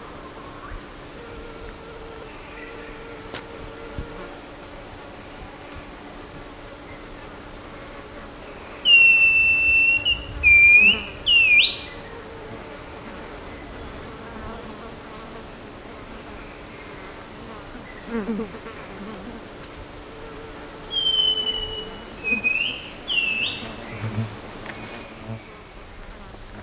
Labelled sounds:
Brown-winged Schiffornis (Schiffornis turdina)
- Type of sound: song